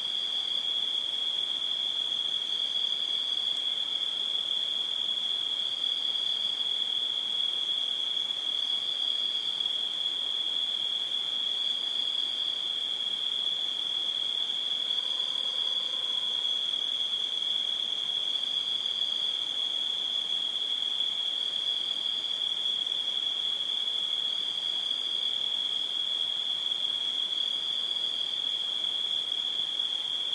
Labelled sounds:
West Peruvian Screech Owl (Megascops roboratus)
- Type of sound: song